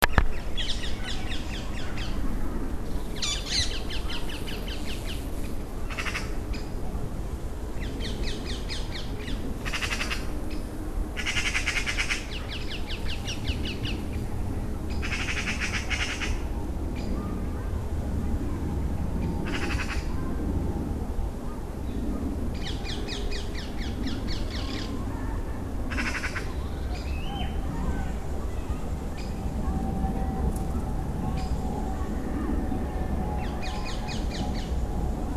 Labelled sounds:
Rose-ringed Parakeet (Psittacula krameri)
- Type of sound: call
- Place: Grovelands Park, London, United Kingdom
- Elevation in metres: 80
- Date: 2011-07-03 18:00